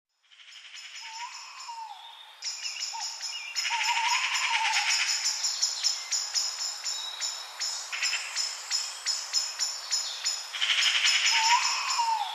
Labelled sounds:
Tawny Owl (Strix aluco)
- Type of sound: call, song
- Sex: male
- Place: Berlare, East Flanders, Flemish Region, Belgium
- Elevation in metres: 0
- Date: 2006-03-03 19:00
- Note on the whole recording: Maaidonkbossen Overmere